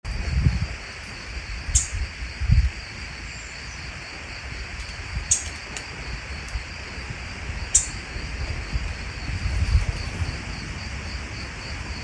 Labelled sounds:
Black-and-white Warbler (Mniotilta varia)
- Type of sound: call
- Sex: male
- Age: juvenile
- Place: Vigia da Baleia, Vila do Corvo, Açores, Portugal
- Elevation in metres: 280
- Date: 2023-09-25 17:03
- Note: Call of a vagrant Black and White Warbler on Corvo, Azores responding to pishing